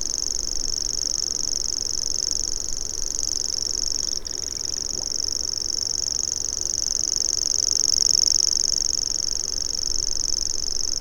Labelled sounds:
Common Grasshopper Warbler (Locustella naevia)
- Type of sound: song